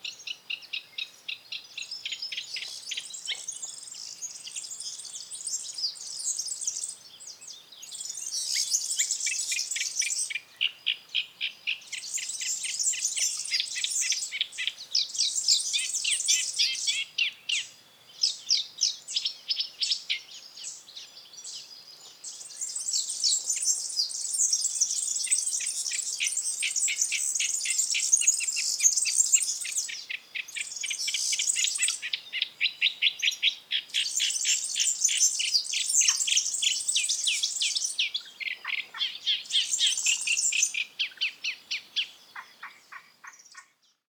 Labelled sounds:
Eurasian Reed Warbler (Acrocephalus scirpaceus)
- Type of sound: song